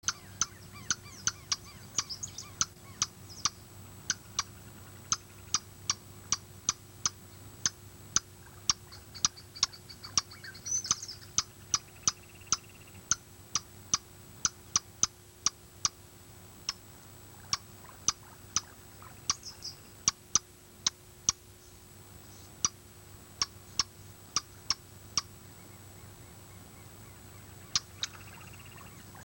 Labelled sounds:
Curve-billed Reedhaunter (Limnornis curvirostris)
- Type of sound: call
- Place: Colônia Z3 - Pelotas, Rio Grande do Sul, Brazil
- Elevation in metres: 0
- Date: 2008-08-09 09:15